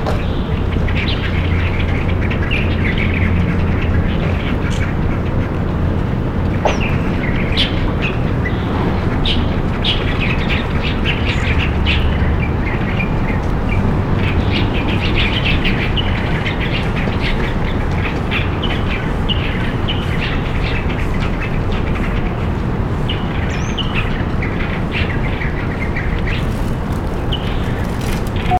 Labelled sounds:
Light-vented Bulbul (Pycnonotus sinensis)
- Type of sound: Call